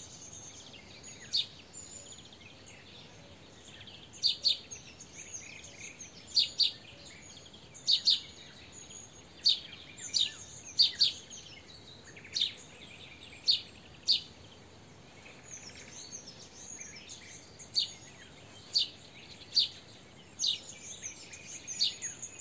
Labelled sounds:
House Sparrow (Passer domesticus)
- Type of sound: song